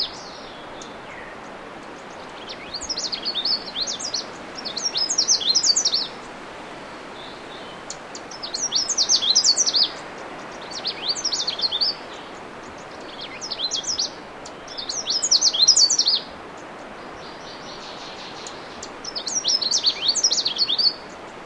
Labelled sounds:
Canada Warbler (Cardellina canadensis)
- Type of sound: song